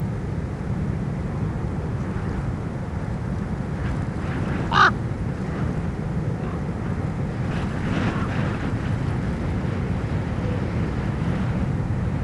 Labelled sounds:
Northern Raven (Corvus corax)
- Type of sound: flight call
- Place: Tory Island, County Donegal, County Donegal, Ireland
- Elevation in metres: 10
- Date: 2021-10-02 07:00